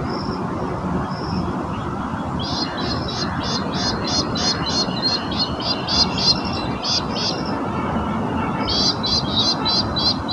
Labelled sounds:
Bronze-winged Jacana (Metopidius indicus)